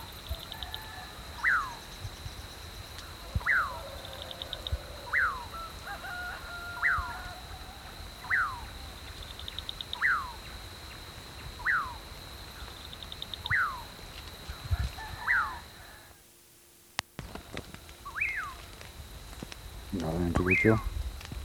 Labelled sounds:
Pauraque (Nyctidromus albicollis)
- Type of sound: song